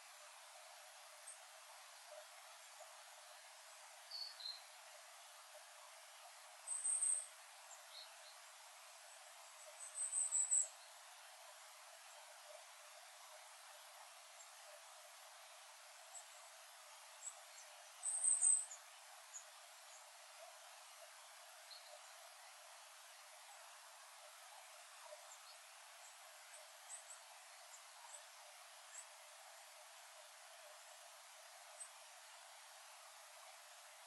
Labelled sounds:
Goldcrest (Regulus regulus)
- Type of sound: call